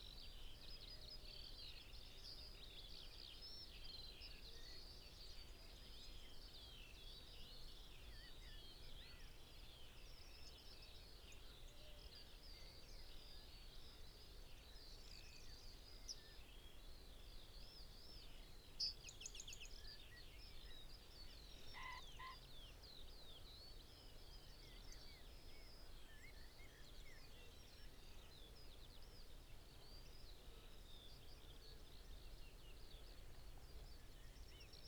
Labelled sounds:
Corn Bunting (Emberiza calandra)
- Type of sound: song